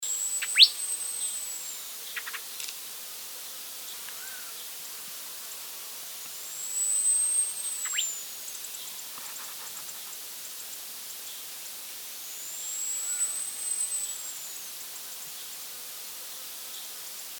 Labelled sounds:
Costa's Hummingbird (Calypte costae)
- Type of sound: display flight (presumed male)
- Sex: male
- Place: Madera Reserve, Green Valley, Pima County, Arizona, United States
- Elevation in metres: 900
- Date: 2018-04-20 16:34